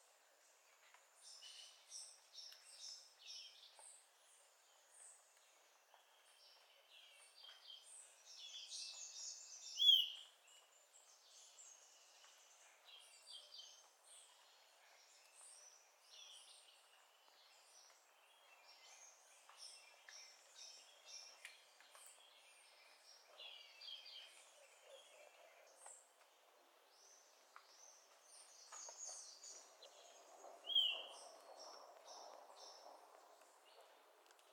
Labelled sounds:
Ochre-breasted Antpitta (Grallaricula flavirostris)
- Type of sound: song